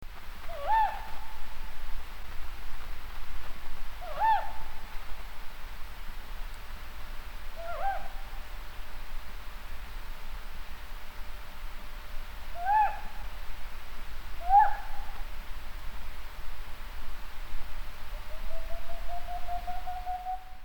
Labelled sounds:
Boreal Owl (Aegolius funereus)
- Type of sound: song
- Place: Kyttälä, Mäntyharju, Finland
- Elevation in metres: 100
- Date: 1989-02-18